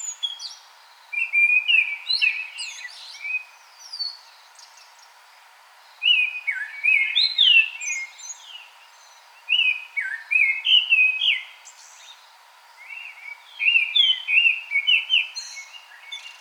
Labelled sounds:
Grey-winged Blackbird (Turdus boulboul)
- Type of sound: dawn song